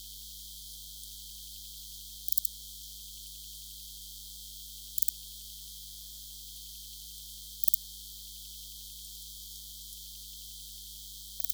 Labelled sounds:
Dodecanese Bright Bush-cricket (Poecilimon deplanatus)
- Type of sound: calling song